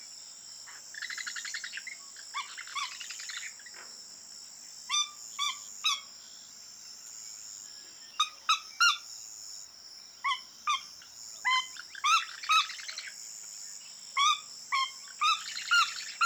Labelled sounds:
Sora (Porzana carolina)
- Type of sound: call